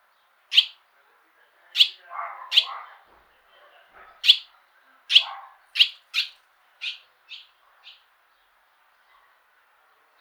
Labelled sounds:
Barn Swallow (Hirundo rustica)
- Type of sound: call